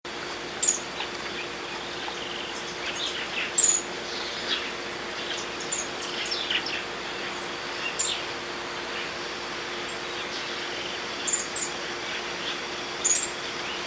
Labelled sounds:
White-barred Piculet (Picumnus cirratus)
- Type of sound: song
- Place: Brazil Viçosa, Minas Gerais, Brazil
- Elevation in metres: 800
- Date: 2011-02-11 09:00